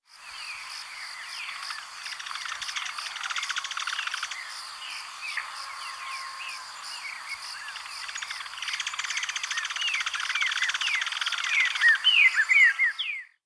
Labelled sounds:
Chinchipe Spinetail (Synallaxis chinchipensis)
- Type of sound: rattle
- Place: Jaén area, Cajamarca, Peru
- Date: 2007-12-26 17:15
- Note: ID certainty 100%. (Archiv. tape 522 side A track 106 seq. A)